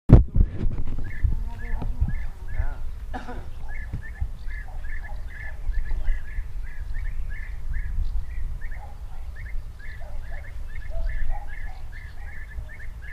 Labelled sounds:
European Bee-eater (Merops apiaster)
- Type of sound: flight call
- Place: lora del río, sevilla, andalucía, Spain
- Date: 2014-04-25